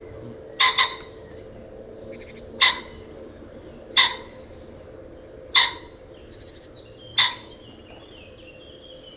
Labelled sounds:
Common Pheasant (Phasianus colchicus)
- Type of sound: call
- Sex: male
- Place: San Donato, Albinia, Grosseto, Italy
- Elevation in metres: 0
- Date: 2010-06-27 06:00
- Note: bird perched